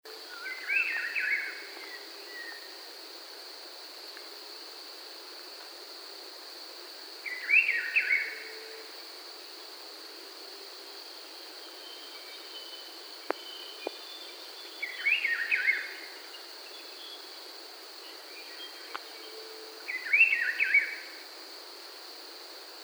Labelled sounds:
Rufous-browed Peppershrike (Cyclarhis gujanensis)
- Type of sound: song
- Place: Tamaulipas, Rancho del Cielo, Mexico
- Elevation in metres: 1100
- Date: 1989-08-13
- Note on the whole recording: Song from one of two countersinging birds